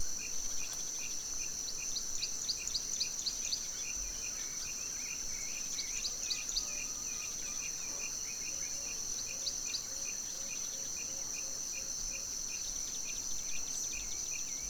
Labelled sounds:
Congo Sunbird (Cinnyris congensis)
- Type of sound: call
- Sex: male
- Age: adult
- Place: Ntokou, Park headquarters, Congo (Brazzaville)
- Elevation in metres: 320
- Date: 2023-06-25 11:00
- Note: No filtering, only volume increase. Pair in a tree inside a farm, some 100 meters away from the river. Male is chasing a female. Before I could activate the recorder he had a bit more elaborate song. Have been at this site mutliple times over 4 years, this is the only time I saw it. Sunny morning